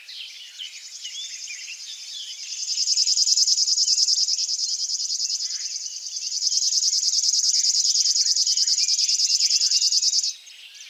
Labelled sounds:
River Warbler (Locustella fluviatilis)
- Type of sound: song
- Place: Hersfeld-Rotenburg (near Wildeck), Kassel, Hessen, Germany
- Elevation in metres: 220
- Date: 2022-06-02 09:30